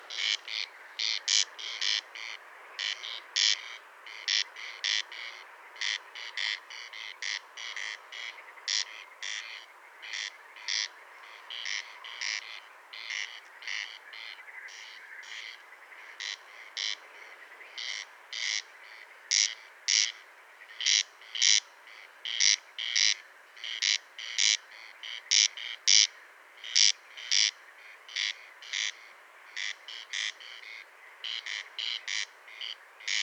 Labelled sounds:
Corn Crake (Crex crex)
- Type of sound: song
- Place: Tiercé, Maine-et-Loire, Pays de la Loire, France
- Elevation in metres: 20
- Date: 2019-05-25 02:00